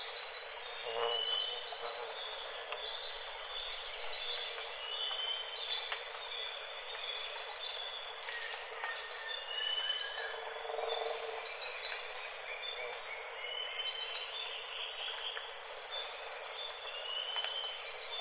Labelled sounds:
Tawny-crowned Greenlet (Tunchiornis ochraceiceps)
- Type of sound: song
- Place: Alto Japurá, margem direita., Brazil
- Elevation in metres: 90
- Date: 2014-09-06 07:00
- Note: High Japurá, right bank. 65 km from Vila Bittencourt at the border. Terra firme forest